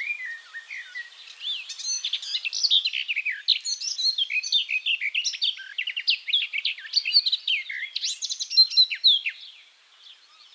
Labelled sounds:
Garden Warbler (Sylvia borin)
- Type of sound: song